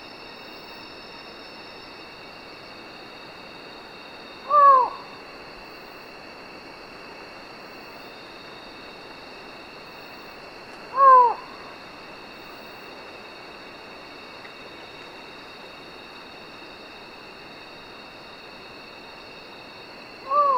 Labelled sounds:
Collared Forest Falcon (Micrastur semitorquatus)
- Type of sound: call